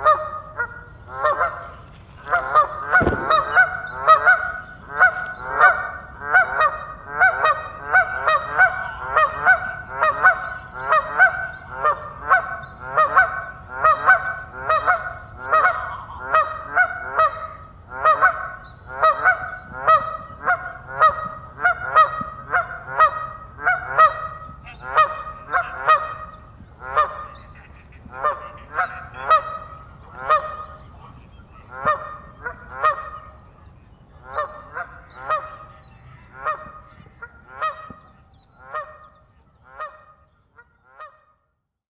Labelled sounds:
Canada Goose (Branta canadensis)
- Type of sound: call